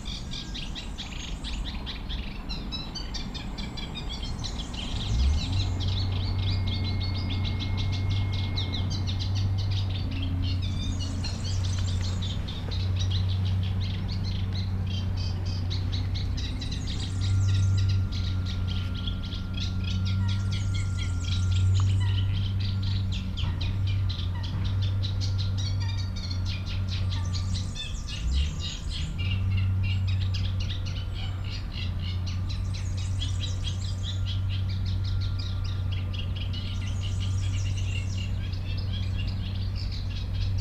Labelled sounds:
Eurasian Reed Warbler (Acrocephalus scirpaceus)
- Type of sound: song